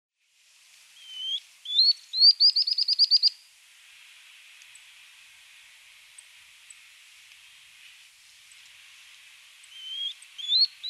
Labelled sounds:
Ochre-browed Thistletail (Asthenes coryi)
- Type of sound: song
- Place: Pico El Aguila area, Merida, Venezuela
- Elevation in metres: 4000
- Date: 2007-08-10